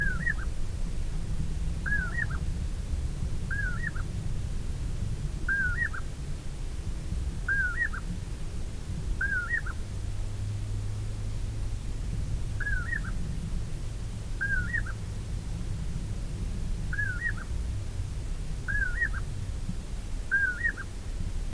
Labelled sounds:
Common Poorwill (Phalaenoptilus nuttallii)
- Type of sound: call
- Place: Angeles Crest Highway mile 40.4, San Gabriel Mountains, Los Angeles County, California, United States
- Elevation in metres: 1400
- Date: 2015-02-09 22:24
- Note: Initially heard calling naturally but softly while making "chuk chuk" calls. Then I played a recording and soon afterward the bird responded. This is a well-known site for this species during warmer months of the year but it's a bit unusual to hear one at this elevation in the first half of February. It had been warm day, with a temperature of about 20 C, but at the time of the recording the temperature was about 8 C. South-facing rocky slope with chaparral. This area burned extensively in 2009 and has partially recovered. Equipment: Olympus LS-10, Telinga 22 inch dish, and Sennheiser ME62 microphone. Low-cut filters on the LS10 and ME62 turned off. Modifications to the file: cropped